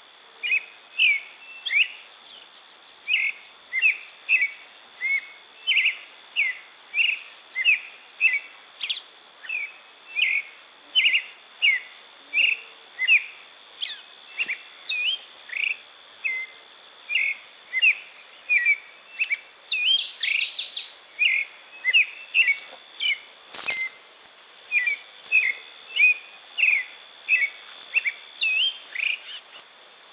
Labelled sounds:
Creamy-bellied Thrush (Turdus amaurochalinus)
- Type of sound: song